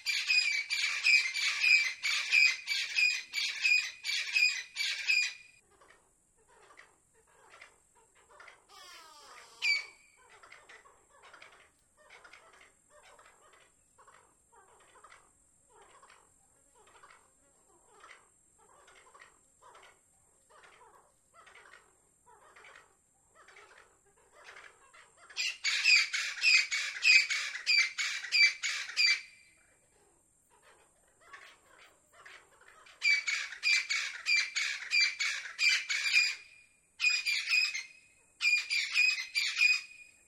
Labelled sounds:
Crested Francolin (Ortygornis sephaena)
- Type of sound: call